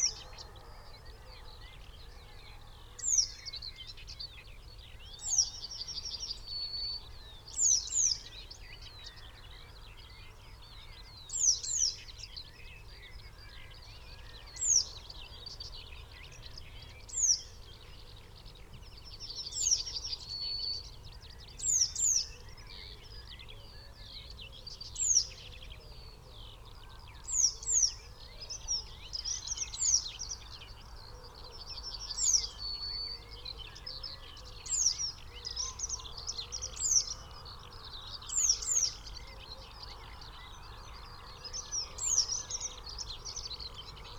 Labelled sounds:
Western Yellow Wagtail (Motacilla flava)